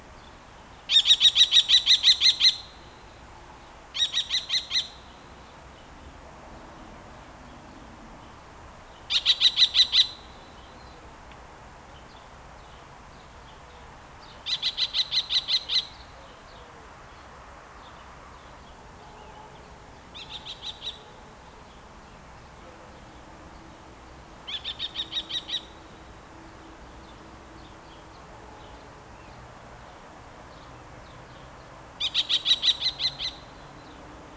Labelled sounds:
Common Kestrel (Falco tinnunculus)
- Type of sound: call, flight call
- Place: Aichtal nocmig, Stuttgart, Baden-Württemberg, Germany
- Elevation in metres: 380
- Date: 2023-07-26 05:45